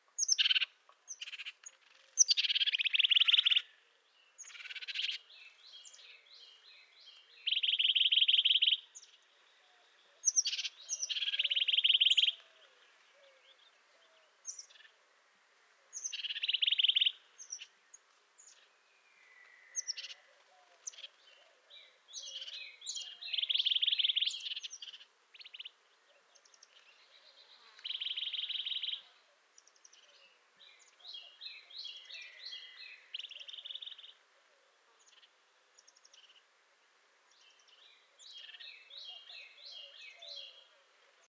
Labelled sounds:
Juniper Titmouse (Baeolophus ridgwayi)